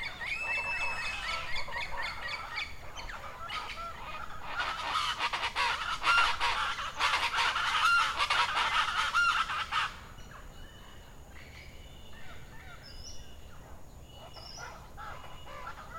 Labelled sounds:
Rufous-vented Chachalaca (Ortalis ruficauda)
- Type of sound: song